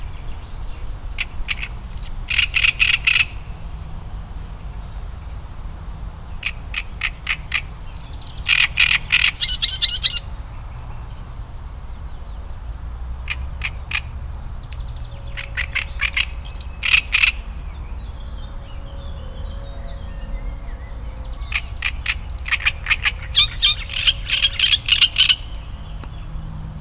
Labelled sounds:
Great Reed Warbler (Acrocephalus arundinaceus)
- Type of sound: song
- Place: Abrod, štrkovisko, Slovakia
- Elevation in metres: 151
- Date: 2012-05-01 9:53